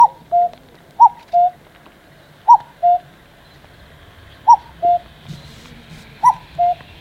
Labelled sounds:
Common Cuckoo (Cuculus canorus)
- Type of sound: song
- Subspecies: canorus
- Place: Nemuro-shi, Hokkaidō, Japan
- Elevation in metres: 0
- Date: 2019-06-06 14:30
- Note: This was a common cuckoo that we encountered and heard more often than seen. It was surreal (despite knowing it) to hear the bird call out with the classical ‘cuckoo-clock cuckoo calls” of ‘cuck-oo’ or ‘cu-coo’. After hearing it a few times you can hear it in your sleep and even on return home. On two occasions we saw birds being chased by Stejneger's or Eastern Stonechats (Saxicola maurus stejnegeri), presumably due to parasitism. Only males are said to make the ‘cuck-oo’ calls and that is one means of identifying them